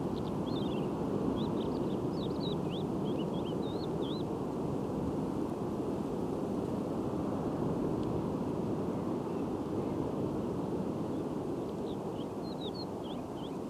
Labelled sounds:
Crested Lark (Galerida cristata)